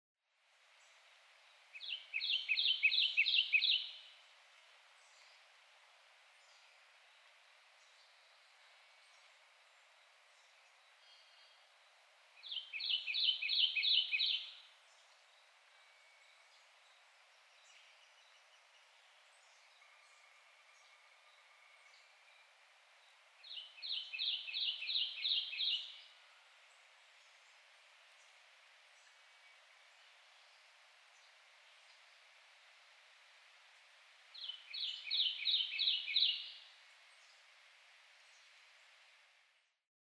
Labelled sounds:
Kentucky Warbler (Geothlypis formosa)
- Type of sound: song
- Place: Houchins Ferry Rd, Mammoth Cave National Park, Kentucky, United States
- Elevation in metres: 260
- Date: 2013-05-23 17:29